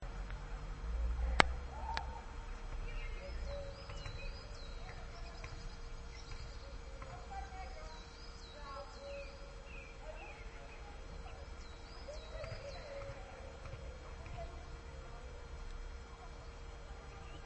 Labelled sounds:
Coal Tit (Periparus ater)
- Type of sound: song
- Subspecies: ater
- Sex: male
- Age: adult
- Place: Gmina Kęty (near Kęty), Powiat oświęcimski, Małopolskie, Poland
- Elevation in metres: 280
- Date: 2022-03-16 17:30
- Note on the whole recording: some human noise in the background